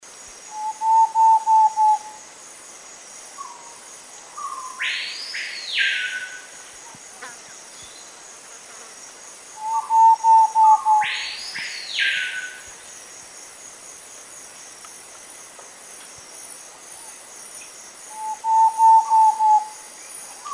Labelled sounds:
Thrush-like Antpitta (Myrmothera campanisona)
- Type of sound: song
- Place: Ceima Cachiveira, Mitú, Colombia
- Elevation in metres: 190
- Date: 2014-02-19